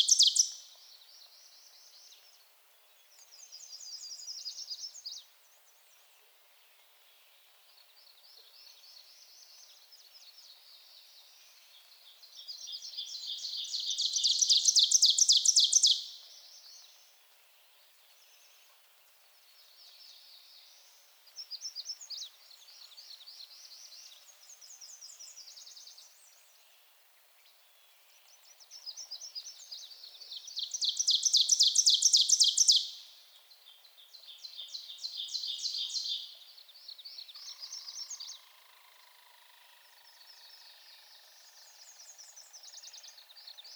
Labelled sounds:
Ovenbird (Seiurus aurocapilla)
- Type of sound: song